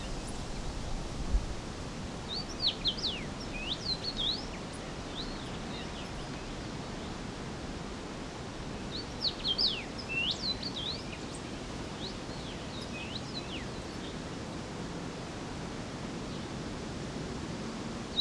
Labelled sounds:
Common Rosefinch (Carpodacus erythrinus)
- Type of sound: call, song
- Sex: male
- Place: Hakalan lintutorni, Helsinki, Uusimaa, Finland
- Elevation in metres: 0
- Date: 2023-06-05 12:38
- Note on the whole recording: Male perched low (~ 3-4m) in a birch, by a reedbed and bird-watching platform. Singing continuously, with me in clear view ~5m away from it. At 3:00 bird turned towards me and started watching me. At 4:45 I have noticed a female - likely the calling bird. No edits